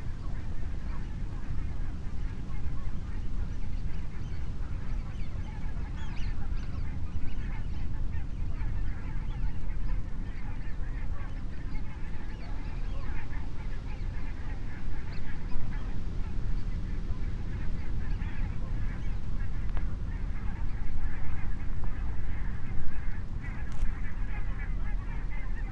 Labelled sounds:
Barnacle Goose (Branta leucopsis)